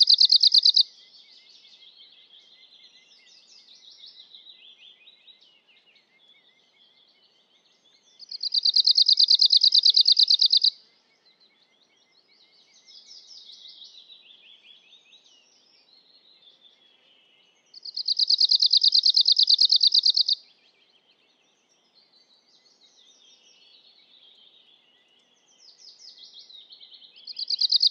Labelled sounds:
Arctic Warbler (Phylloscopus borealis)
- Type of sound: song